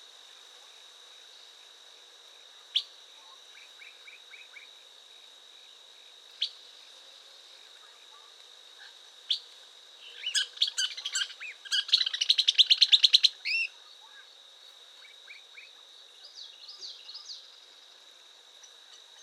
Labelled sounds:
Western Kingbird (Tyrannus verticalis)
- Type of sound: call